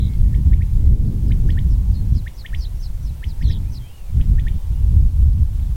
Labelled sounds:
Common Quail (Coturnix coturnix)
- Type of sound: song
- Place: Northumberland, England, United Kingdom
- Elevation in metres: 50
- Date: 2017-07-09 17:00